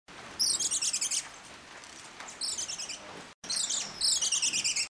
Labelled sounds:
Bronze-tailed Plumeleteer (Chalybura urochrysia)
- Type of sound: call
- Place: Altos del Torreón, Altos de Cerro Azul, Panama
- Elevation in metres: 800
- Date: 2011-10-01
- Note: Trying to drive other birds off of feeder